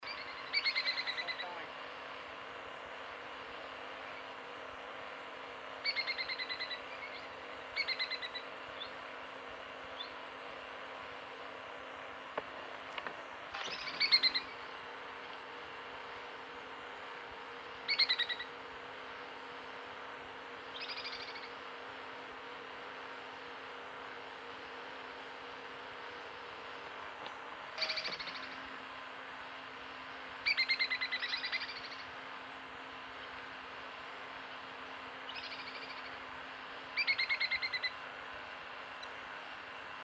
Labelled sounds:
White-shouldered Fire-eye (Pyriglena leucoptera)
- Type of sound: alarm call
- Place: Serra da Mazomba - Itaguaí - RJ, Brazil
- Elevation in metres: 900
- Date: 2003-06-20 16:30
- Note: A flock following an army antswarm